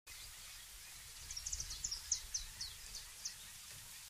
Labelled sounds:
Common Chiffchaff (Phylloscopus collybita)
- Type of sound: call, song
- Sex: male
- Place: brazo del este, sevilla, andalucía, Spain
- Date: 2016-01-22